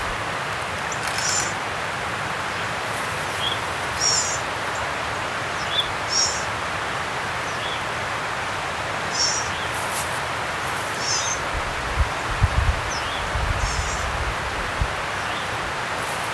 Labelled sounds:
Black-capped Gnatcatcher (Polioptila nigriceps)
- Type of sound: call
- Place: Lower Florida Canyon, Pima County, Arizona, United States
- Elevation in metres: 1400
- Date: 2019-03-05 11:30
- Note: Recorded with iPhone XR. Amplification, high pass filter, and noise reduction used in Audacity. Bird responded to 'pishing'